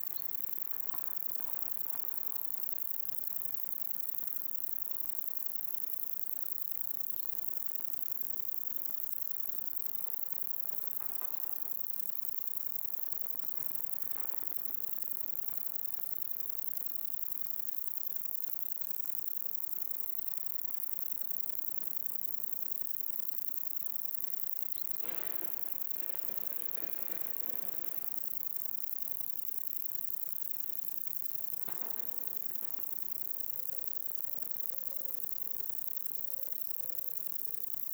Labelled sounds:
Long-winged Conehead (Conocephalus fuscus)
- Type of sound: calling song